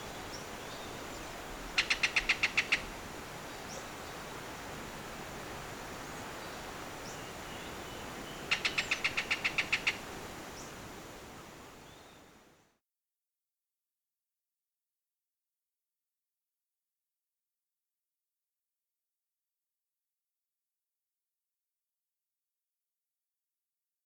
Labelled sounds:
Ringed Kingfisher (Megaceryle torquata)
- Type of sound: call